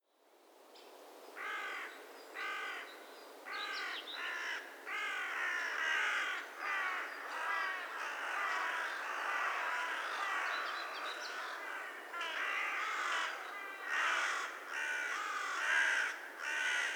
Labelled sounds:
Hooded Crow (Corvus cornix)
- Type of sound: call, flight call
- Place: Tychy (near Kobiór), pszczyński, śląskie, Poland
- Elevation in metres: 240
- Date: 2020-06-08 18:50